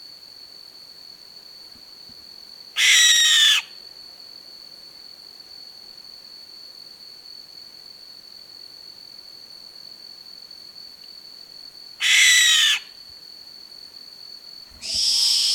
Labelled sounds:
Eastern Barn Owl (Tyto javanica)